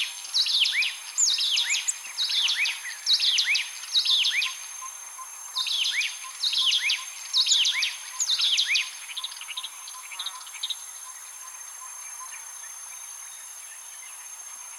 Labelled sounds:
Chubb's Cisticola (Cisticola chubbi)